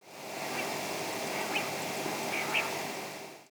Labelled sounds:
Common Quail (Coturnix coturnix)
- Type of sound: nocturnal flight call
- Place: Cordes-sur-Ciel, Tarn, Occitanie, France
- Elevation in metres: 280
- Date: 2021-05-27 23:45
- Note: High-pass filtered (500Hz, 12dB). d100 + pro mini parabolic